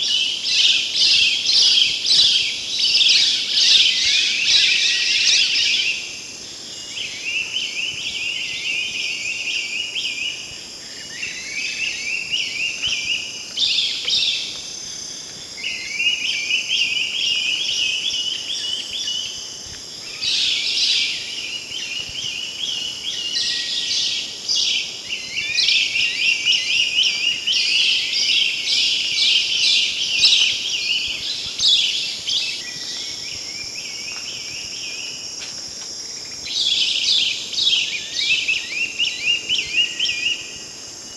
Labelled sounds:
Dusky Broadbill (Corydon sumatranus)
- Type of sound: call